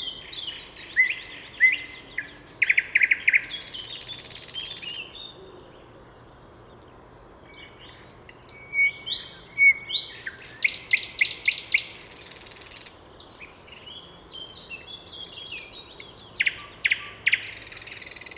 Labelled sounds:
Thrush Nightingale (Luscinia luscinia)
- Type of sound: song